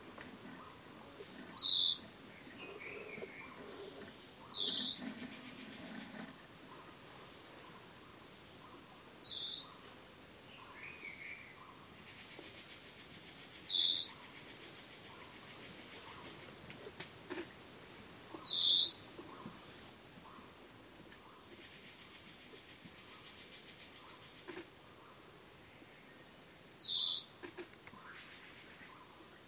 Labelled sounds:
White-crowned Forktail (Enicurus leschenaulti)
- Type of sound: call
- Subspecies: indicus
- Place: Mae Wong, Kumpangpet, Thailand
- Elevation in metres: 1300
- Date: 2015-02-14 08:00